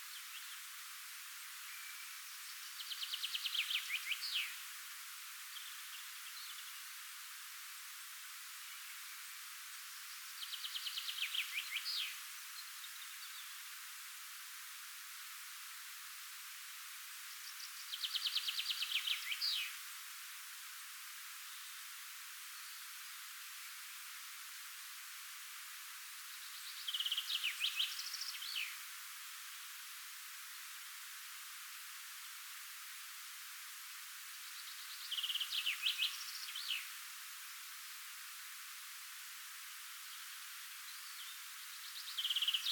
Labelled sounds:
Common Chaffinch (Fringilla coelebs)
- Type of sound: song